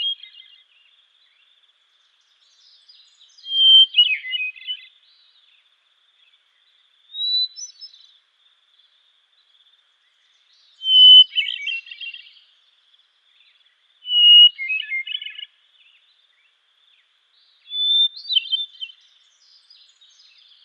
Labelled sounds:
Hermit Thrush (Catharus guttatus)